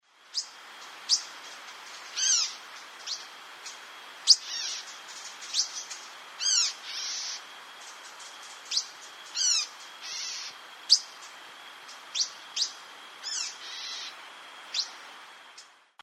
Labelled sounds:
Slaty Antwren (Myrmotherula schisticolor)
- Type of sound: call
- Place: Selva Negra, Nicaragua
- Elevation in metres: 1200